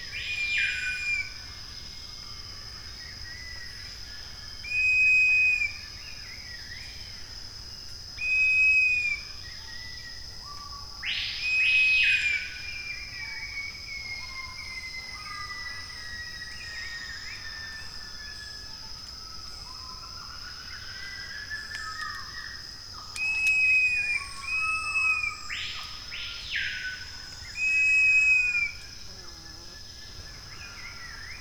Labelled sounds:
Cinereous Mourner (Laniocera hypopyrra)
- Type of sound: song